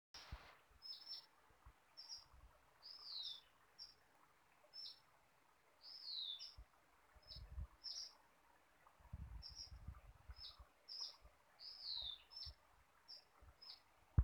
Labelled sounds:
Mountain Wagtail (Motacilla clara)
- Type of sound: call
- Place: ngaramtoni, arusha, Tanzania
- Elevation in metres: 1400
- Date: 2017-06-17 15:33
- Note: Id by james bradley, Habitat:riverine woodland with dense bushes